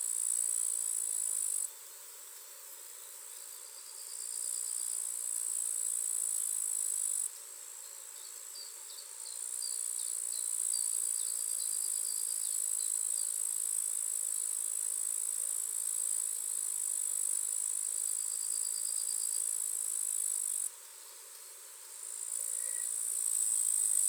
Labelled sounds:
Common Chiffchaff (Phylloscopus collybita)